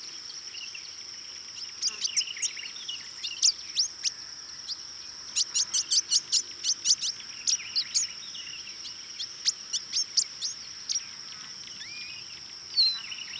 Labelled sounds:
Pin-tailed Whydah (Vidua macroura)